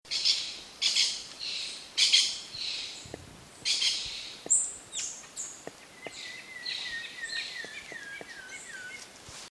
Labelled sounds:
Maroon-bellied Parakeet (Pyrrhura frontalis)
- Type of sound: flight call
- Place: Araponga, Minas Gerais, Brazil
- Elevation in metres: 950
- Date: 2013-06-23 10:00